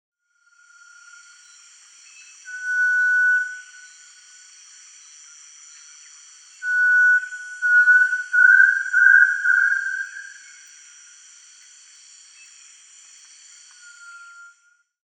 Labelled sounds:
Variegated Tinamou (Crypturellus variegatus)
- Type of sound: song
- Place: Mozeskreek area, W Suriname, Suriname
- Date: 2011-03-14